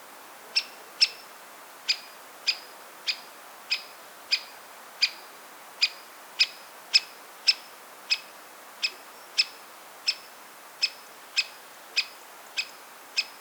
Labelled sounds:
Great Spotted Woodpecker (Dendrocopos major)
- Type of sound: call